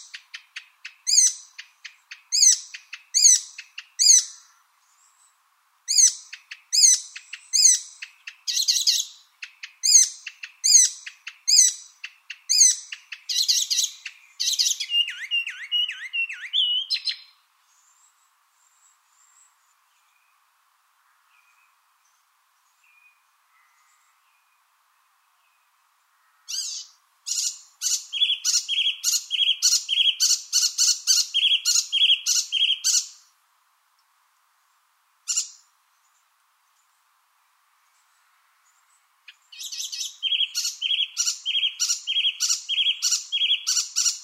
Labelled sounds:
Icterine Warbler (Hippolais icterina)
- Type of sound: song